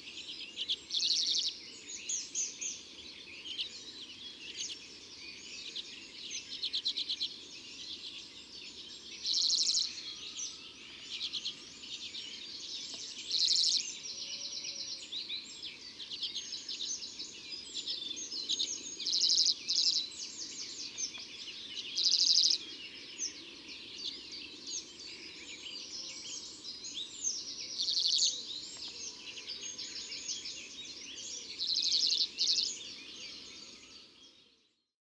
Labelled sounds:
Lesser Redpoll (Acanthis cabaret)
- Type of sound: song